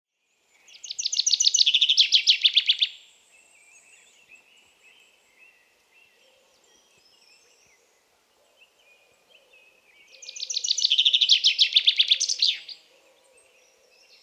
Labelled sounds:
Common Chaffinch (Fringilla coelebs)
- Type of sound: song
- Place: Belvis, Aude, Occitanie, France
- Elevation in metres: 1000
- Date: 2023-04-09 08:30